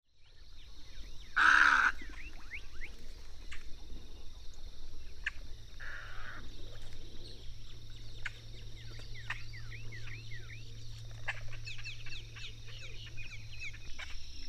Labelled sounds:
Snowy Egret (Egretta thula)
- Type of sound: call
- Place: Ochopee, Collier County, Florida, United States
- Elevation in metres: 0
- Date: 2022-02-25 06:45
- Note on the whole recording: interaction between two birds